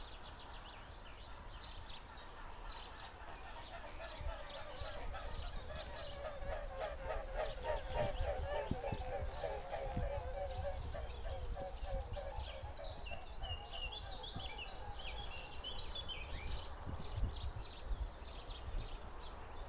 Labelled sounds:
Mute Swan (Cygnus olor)
- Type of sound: wing sounds
- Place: Arrondissement d'Abbeville (near Noyelles-sur-Mer), Somme, Hauts-de-France, France
- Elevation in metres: 0
- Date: 2021-05-07 11:35